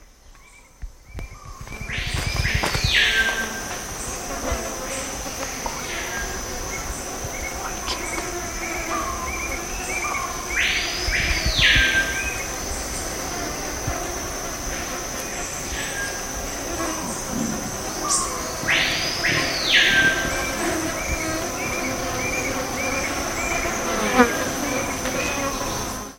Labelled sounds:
Screaming Piha (Lipaugus vociferans)
- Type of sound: song
- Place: Rio Grande forest reserve, Bolívar, Venezuela
- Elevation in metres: 160
- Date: 2015-02-07 10:00